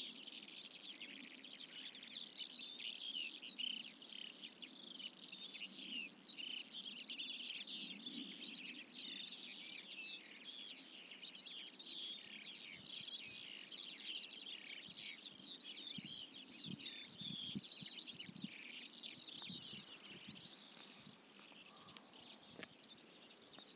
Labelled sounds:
Calandra Lark (Melanocorypha calandra)
- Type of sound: song